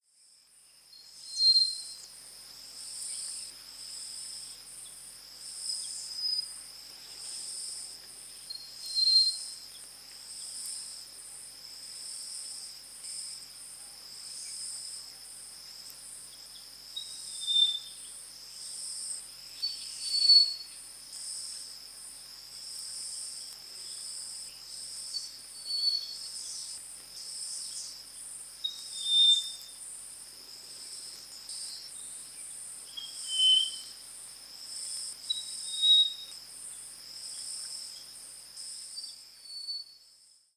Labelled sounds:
Rufous-headed Tailorbird (Phyllergates heterolaemus)
- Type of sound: song
- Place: Mount Apo National Park, Mindanao, Philippines
- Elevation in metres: 915
- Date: 1985-03-27 07:00